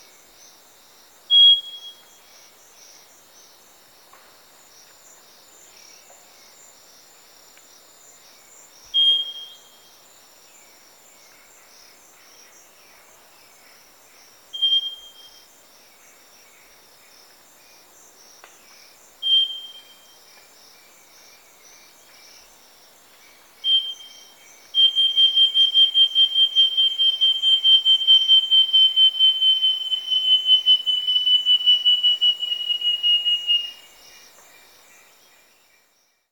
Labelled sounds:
Wing-banded Wren (Microcerculus bambla)
- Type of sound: song